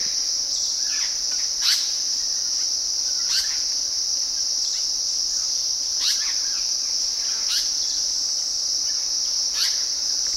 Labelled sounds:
Indian Paradise Flycatcher (Terpsiphone paradisi)
- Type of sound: call
- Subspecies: paradisi
- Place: Sinharaja Research Center, Sabaragamuwa Province, Sri Lanka
- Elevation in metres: 480
- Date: 2016-12-03 13:30